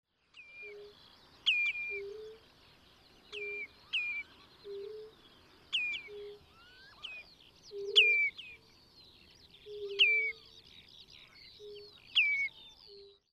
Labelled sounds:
Common Redshank (Tringa totanus)
- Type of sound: flight call
- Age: adult
- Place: Gmina Gródek, Podlaskie Voivodeship, Poland
- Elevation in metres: 160
- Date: 2020-05-23 08:30
- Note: habitat: wet meadow